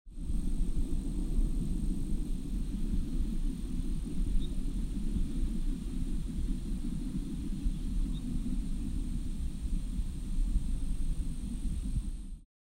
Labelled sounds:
Muscovy Duck (Cairina moschata)
- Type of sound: flight call
- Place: Lagunas del Cielo, Serrania de Acambuco, Tartagal, Salta, Argentina
- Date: 2005-07-02
- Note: Flight calls very weak two times from a flock of aprox. 20 birds after take off